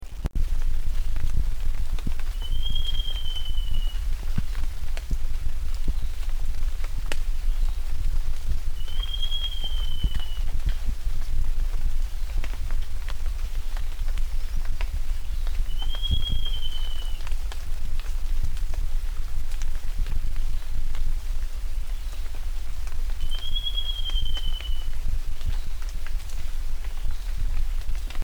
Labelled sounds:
Slaty-crowned Antpitta (Grallaricula nana)
- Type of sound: song
- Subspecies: nana
- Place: Ecuador Guacamayos ridge, Napo, Ecuador
- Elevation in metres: 2000
- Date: 2006-01-15 16:00